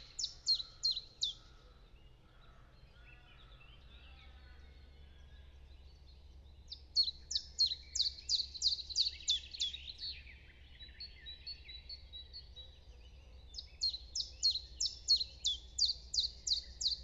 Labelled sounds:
Common Chiffchaff (Phylloscopus collybita)
- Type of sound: song